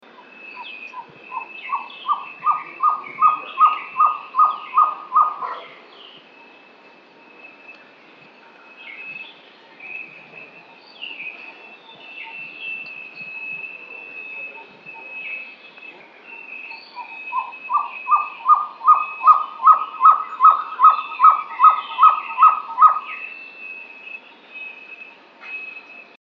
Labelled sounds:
Bar-tailed Trogon (Apaloderma vittatum)
- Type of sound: song
- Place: Chisongeli forest, Mulanje, Southern Region, Malawi
- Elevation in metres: 1700
- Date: 2020-12-05 07:07
- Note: Filters used: FFT, noise reduction, normalized to 0 dB